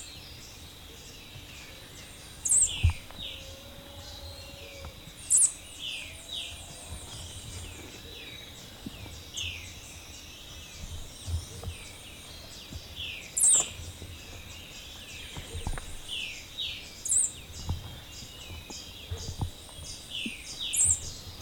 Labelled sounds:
Beryl-spangled Tanager (Tangara nigroviridis)